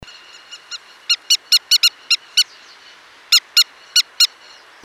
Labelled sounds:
River Lapwing (Vanellus duvaucelii)
- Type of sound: call
- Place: Thimphu Sewage Ponds, Thimphu, Bhutan
- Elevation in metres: 2300
- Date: 2019-11-03 11:36